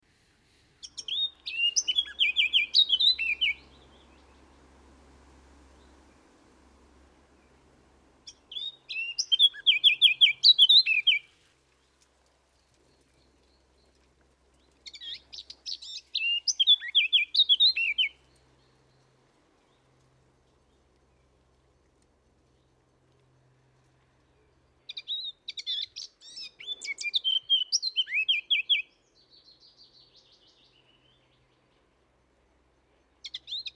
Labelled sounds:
Eurasian Blackcap (Sylvia atricapilla)
- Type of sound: song
- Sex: male
- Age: adult
- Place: Helgøya, Ringsaker, Hedmark, Norway
- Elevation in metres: 280
- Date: 2022-05-13 13:47